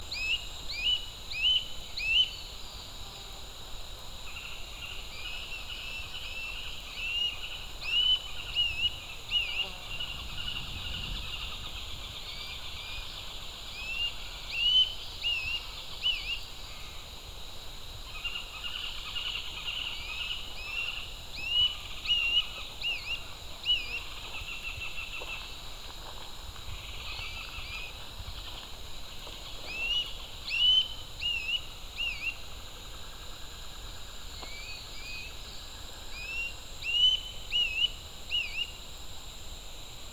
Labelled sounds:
Grey-crowned Flatbill (Tolmomyias poliocephalus)
- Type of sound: song
- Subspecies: poliocephalus
- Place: Sao Gabriel da Cachoeira area, Amazonas, Brazil
- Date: 2006-07-19 10:30
- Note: ID certainty 100%. (Archiv. tape 392 side A track 25 seq. C)